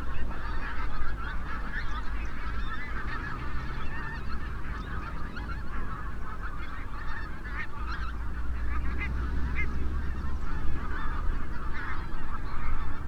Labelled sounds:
Pink-footed Goose (Anser brachyrhynchus)